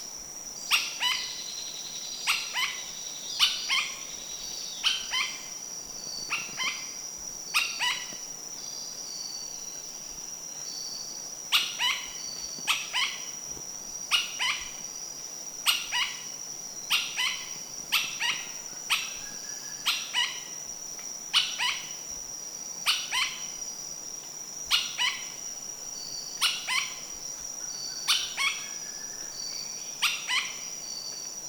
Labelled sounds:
Pernambuco Foliage-gleaner (Automolus lammi)
- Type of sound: call